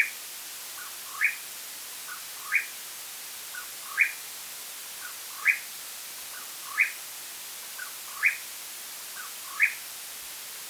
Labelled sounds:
Mexican Whip-poor-will (Antrostomus arizonae)
- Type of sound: song